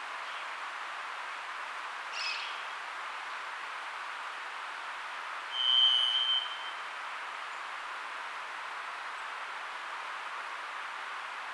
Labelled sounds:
Varied Thrush (Ixoreus naevius)
- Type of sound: song